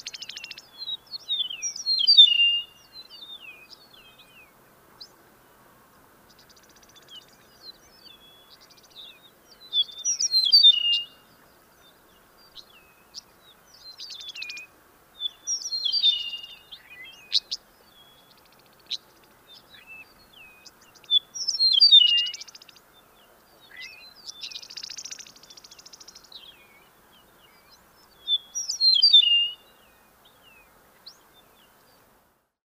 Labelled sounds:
Eastern Meadowlark (Sturnella magna)